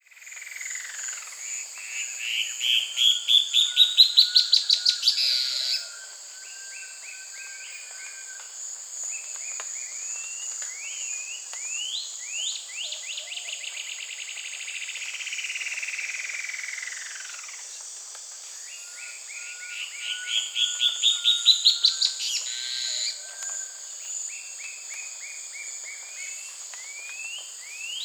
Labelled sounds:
Dusky-throated Antshrike (Thamnomanes ardesiacus)
- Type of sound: song
- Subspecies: ardesiacus
- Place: Sani Lodge, Sucumbíos, Ecuador
- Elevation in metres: 240
- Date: 2019-05-15 10:00